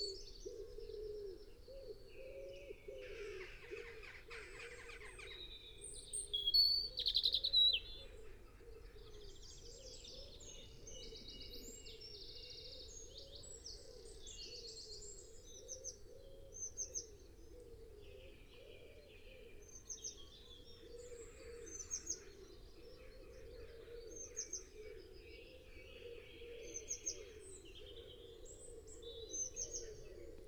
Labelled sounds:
European Robin (Erithacus rubecula)
- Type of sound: song